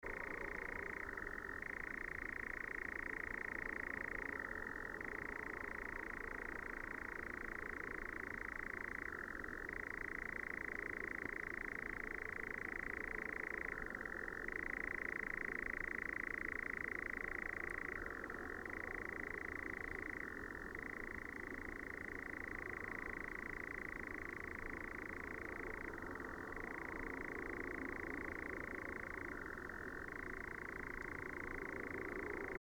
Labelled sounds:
European Nightjar (Caprimulgus europaeus)
- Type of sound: song
- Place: Uppsala, Uppsala län, Sweden
- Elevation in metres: 70
- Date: 2016-06-04 23:50